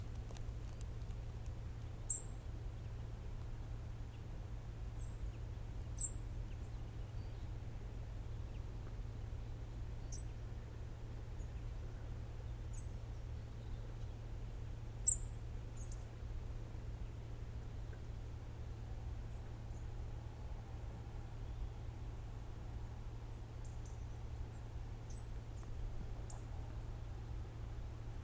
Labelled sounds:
European Robin (Erithacus rubecula)
- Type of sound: call
- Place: La Litera (near Castillonroy), Huesca, Aragón, Spain
- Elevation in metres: 400
- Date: 2016-10-29 10:30
- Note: Pine forest. Shrubbery. Foggy day